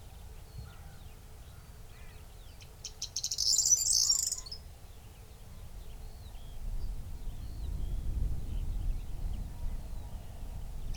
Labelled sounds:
Corn Bunting (Emberiza calandra)
- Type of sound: song